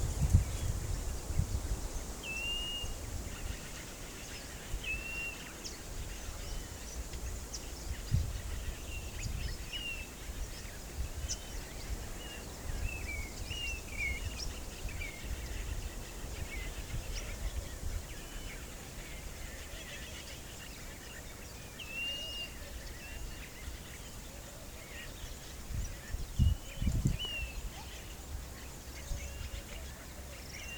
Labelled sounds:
Blue-naped Mousebird (Urocolius macrourus)